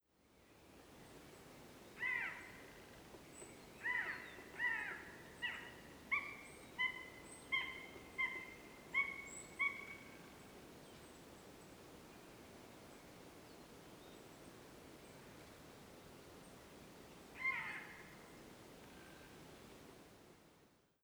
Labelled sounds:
Eurasian Jay (Garrulus glandarius)
- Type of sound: song
- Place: Iia, Saarde Parish, Viljandi maakond, Estonia
- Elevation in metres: 50
- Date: 2020-03-24 07:30